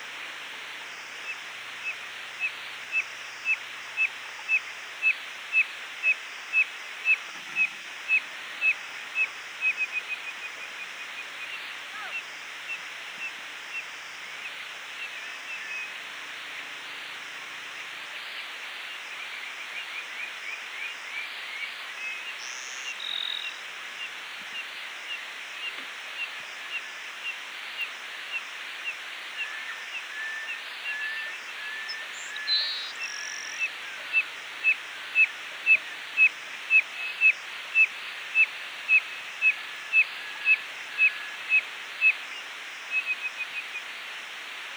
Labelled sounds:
Spotted Nothura (Nothura maculosa)
- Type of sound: song
- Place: Açude Vira Brejú, Pau Ferro, Petrolina, Pernambuco, Brazil
- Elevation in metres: 400
- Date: 1998-02-07 18:25
- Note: DCB 219-1A